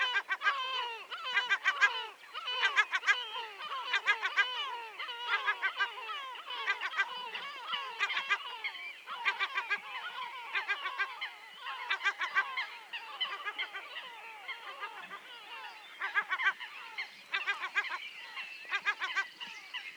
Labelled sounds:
Yellow-legged Gull (Larus michahellis)